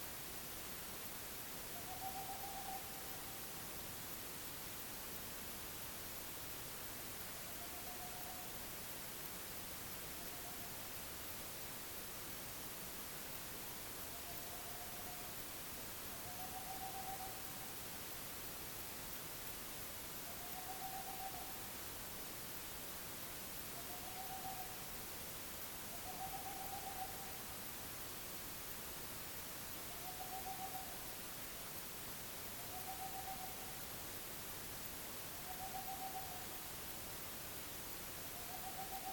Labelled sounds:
Boreal Owl (Aegolius funereus)